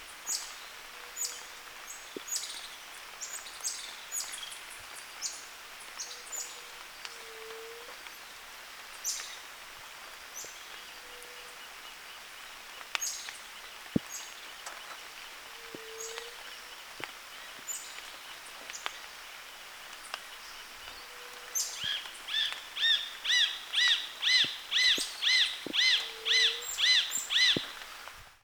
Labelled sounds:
Roadside Hawk (Rupornis magnirostris)
- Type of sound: call